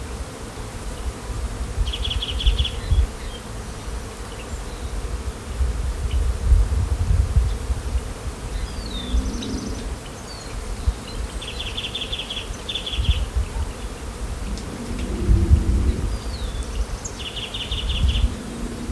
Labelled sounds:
Bridled Titmouse (Baeolophus wollweberi)
- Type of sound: song
- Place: Nogales, Santa Cruz County, Arizona, United States
- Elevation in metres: 1200
- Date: 2021-03-18 10:30
- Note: Bird heard, not seen along Sonoita Creek birding trail in Patagonia Lake State Park. Riparian habitat with a large lake, marshlands, and cattle-grazed grassland. Willow and mesquite were prominent trees